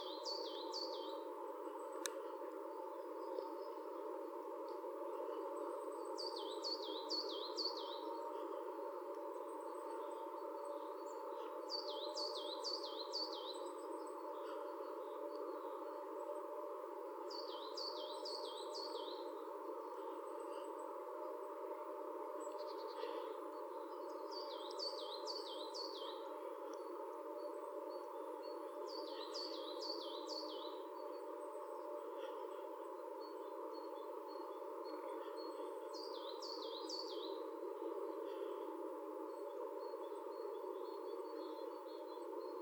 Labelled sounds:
Coal Tit (Periparus ater)
- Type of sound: song